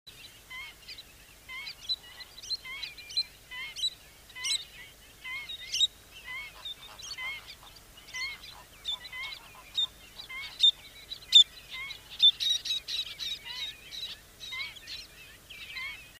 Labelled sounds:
Little Tern (Sternula albifrons)
- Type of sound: begging call, flight call
- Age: juvenile
- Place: salinas de bonanza, sanlúcar de barrameda, cádiz, andalucía, Spain
- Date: 2016-08-07